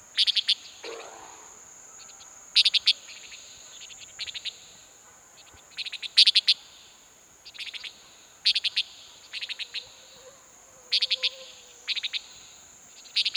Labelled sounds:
Antillean Nighthawk (Chordeiles gundlachii)